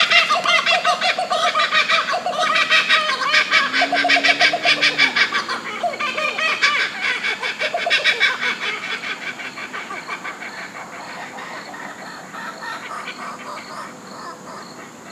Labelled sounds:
Laughing Kookaburra (Dacelo novaeguineae)
- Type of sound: duet, song
- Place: Banks Street Reserve (near Alderley), Brisbane City, Queensland, Australia
- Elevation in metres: 20
- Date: 2022-12-31 11:30